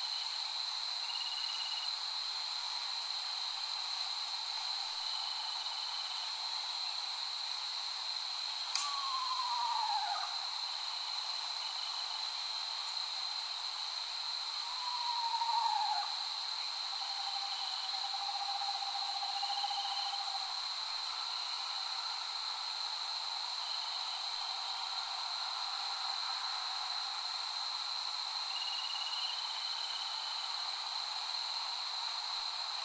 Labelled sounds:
Eastern Screech Owl (Megascops asio)
- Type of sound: song